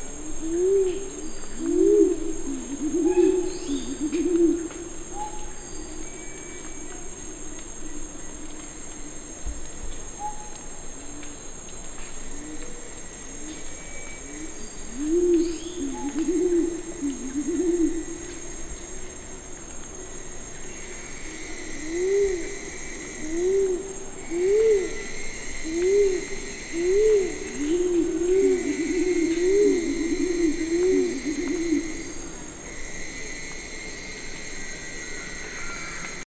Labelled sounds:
Pink-spotted Fruit Dove (Ptilinopus perlatus)
- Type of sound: song